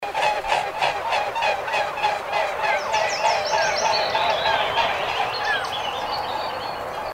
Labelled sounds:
Mute Swan (Cygnus olor)
- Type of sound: flight call
- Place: Linlithgow Loch, West Lothian, Scotland, United Kingdom
- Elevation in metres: 50
- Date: 2013-05-10 06:30
- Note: Whistle of wings from about six birds flying from the loch